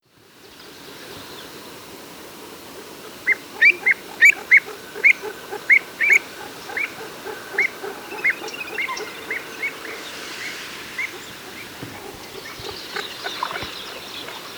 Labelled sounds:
Pied Avocet (Recurvirostra avosetta)
- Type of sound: call, song
- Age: adult
- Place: Parc Natural El Fondo d'Elx-Crevillent, Spain
- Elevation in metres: 0
- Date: 2023-04-22 09:00
- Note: Reed/tall grass in wetland area